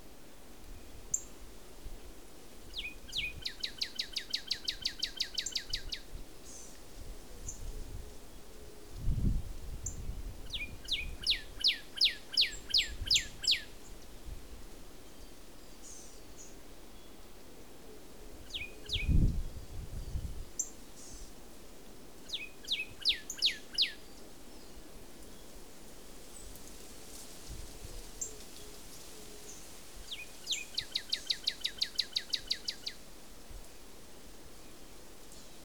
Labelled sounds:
Northern Cardinal (Cardinalis cardinalis)
- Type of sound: song